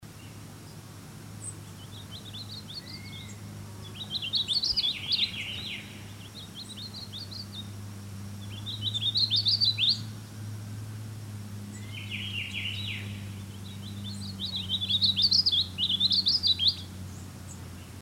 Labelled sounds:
Brown-capped Vireo (Vireo leucophrys)
- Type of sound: song
- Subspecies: josephae
- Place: Azuay: upper Yunguilla Valley, Ecuador
- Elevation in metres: 1950
- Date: 2004-02-29 10:25